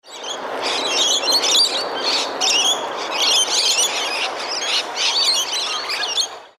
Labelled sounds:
Rainbow Lorikeet (Trichoglossus moluccanus)
- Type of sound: call
- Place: Australia-, Australia
- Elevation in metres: 0
- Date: 2015-08-10 06:30
- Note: This recording is currently restricted. Explain this. habitat: urban park